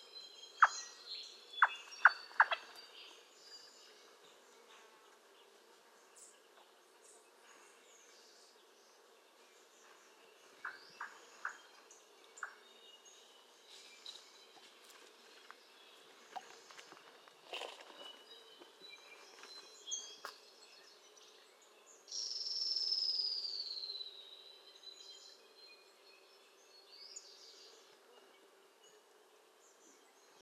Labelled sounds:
Mountain Trogon (Trogon mexicanus)
- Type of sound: call